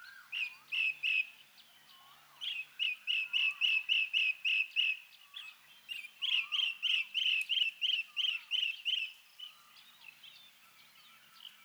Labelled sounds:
Chestnut-headed Bee-eater (Merops leschenaulti)
- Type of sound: call
- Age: adult
- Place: Kaeng Krachan. Nana Resort and adjacent farmland, Thailand
- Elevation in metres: 60
- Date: 2023-02-14 17:56
- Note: Near evening roost on wires